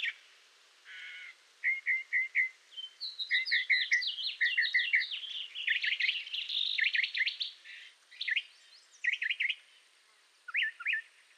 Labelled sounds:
Northern Mockingbird (Mimus polyglottos)
- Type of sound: song